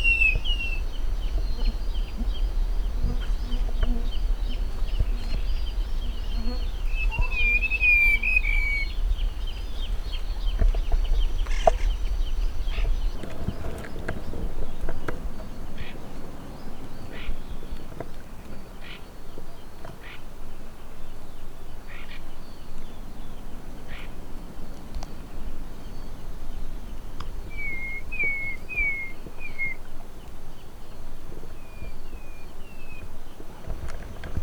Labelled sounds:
Forest Rock Thrush (Monticola sharpei)